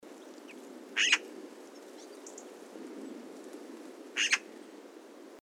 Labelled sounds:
Eurasian Magpie (Pica pica)
- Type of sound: call
- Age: adult
- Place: Gebrande Kamp, Milsbeek, Netherlands
- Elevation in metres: 10
- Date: 2020-11-21 10:47